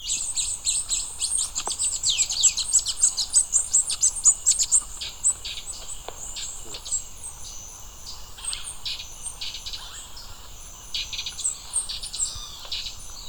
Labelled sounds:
Fulvous-crested Tanager (Tachyphonus surinamus)
- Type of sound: call
- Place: Sao Gabriel da Cachoeira area, Amazonas, Brazil
- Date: 2006-07-22 15:00
- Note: ID certainty 100%. (Archiv. tape 393 side A track 32 seq. A)